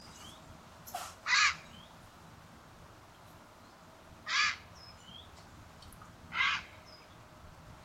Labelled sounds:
Grey Heron (Ardea cinerea)
- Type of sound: flight call
- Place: Saulgé, Vienne, Aquitaine-Limousin-Poitou-Charentes, France
- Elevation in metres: 120
- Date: 2017-10-23 17:00